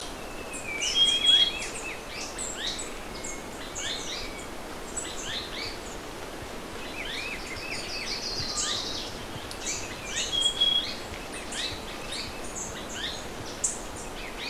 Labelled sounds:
Russet-crowned Warbler (Myiothlypis coronata)
- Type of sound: song
- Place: San Isidro lodge, Napo, Ecuador
- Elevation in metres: 1800
- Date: 2006-02-12 16:30